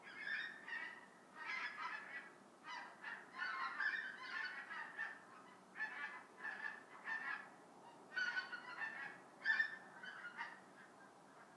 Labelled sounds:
Greater White-fronted Goose (Anser albifrons)